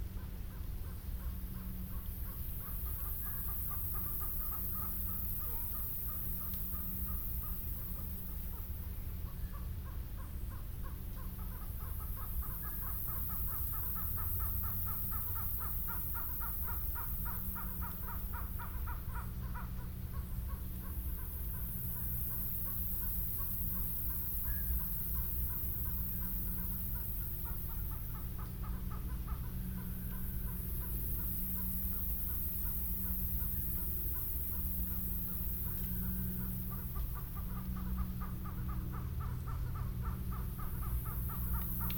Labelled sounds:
Slaty-tailed Trogon (Trogon massena)
- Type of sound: song